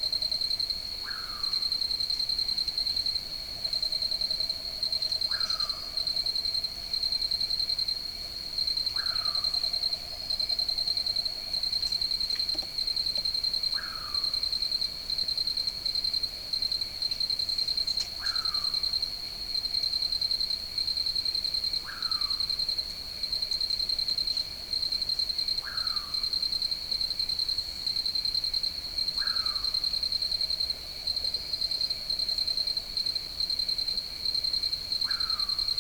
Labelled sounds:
Ocellated Poorwill (Nyctiphrynus ocellatus)
- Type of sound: song